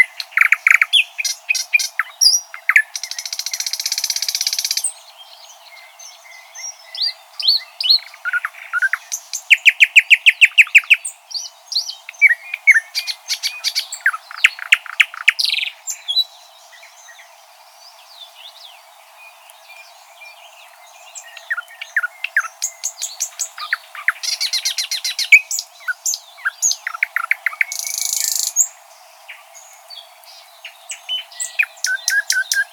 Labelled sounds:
Thrush Nightingale (Luscinia luscinia)
- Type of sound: song